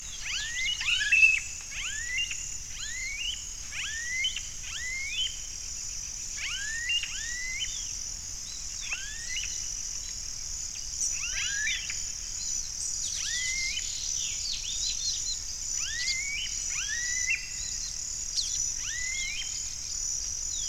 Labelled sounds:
Smooth-billed Ani (Crotophaga ani)